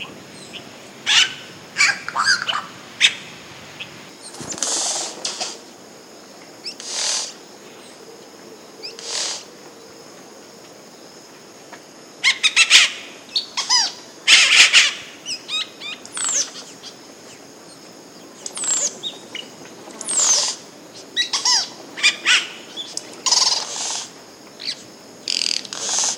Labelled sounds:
Yellow-rumped Cacique (Cacicus cela)